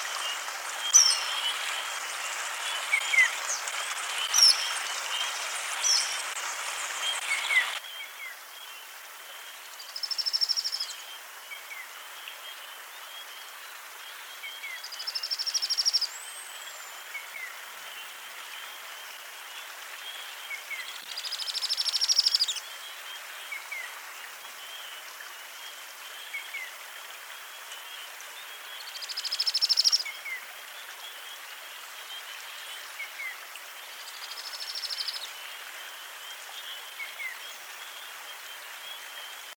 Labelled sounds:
Black-throated Thistletail (Asthenes harterti)
- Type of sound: call, song
- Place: Cañadon, Cochabamba dept., Bolivia
- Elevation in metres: 3100
- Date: 2001-09-11 08:30
- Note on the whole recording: Natural calls and song in response to playback from a pair (probably different individuals than XC144998) about 1m up roadside brush in treeline elfin forest